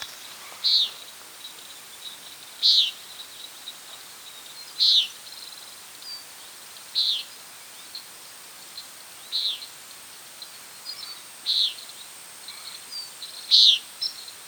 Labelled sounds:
Common Nighthawk (Chordeiles minor)
- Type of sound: flight call, song
- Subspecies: chapmani
- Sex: male
- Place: Avon Park Air Force Range, Highlands County, Florida, United States
- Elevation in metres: 20
- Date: 2018-07-08 20:00
- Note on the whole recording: Natural vocalizations during flight display Recorded using Nokia Lumia 635 with Audio Recorder HiFi app; edited with Audacity: high-pass filter, noise reduction, and volume amplification Pine flatwoods habitat, partly cloudy skies, no wind, 28°C